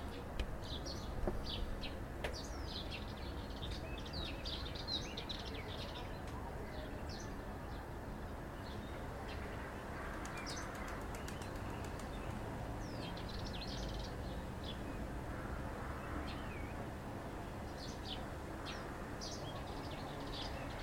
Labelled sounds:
Sardinian Warbler (Curruca melanocephala)
- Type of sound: song